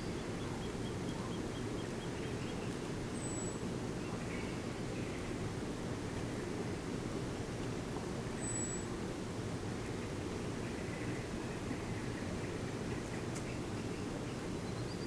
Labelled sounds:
Common Sandpiper (Actitis hypoleucos)
- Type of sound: call